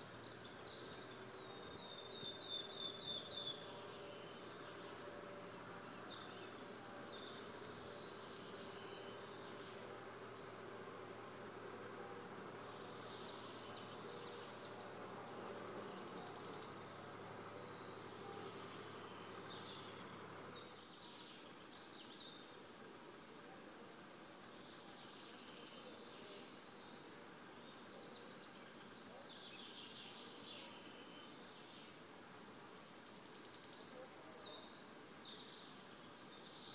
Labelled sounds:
Wood Warbler (Phylloscopus sibilatrix)
- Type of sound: song